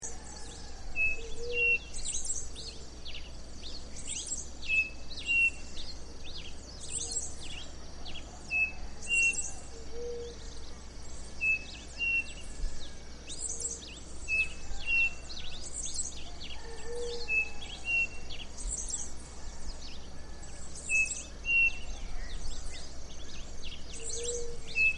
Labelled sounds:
Striped Cuckoo (Tapera naevia)
- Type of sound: song
- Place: Jaén, Cajamarca Region, Peru
- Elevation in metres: 800
- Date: 2011-05-15 06:03